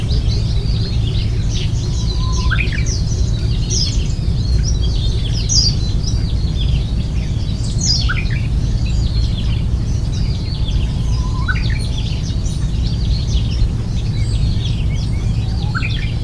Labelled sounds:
Manchurian Bush Warbler (Horornis canturians)
- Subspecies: borealis
- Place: Hanoi, Vietnam
- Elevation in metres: 20
- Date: 2015-03-18 13:00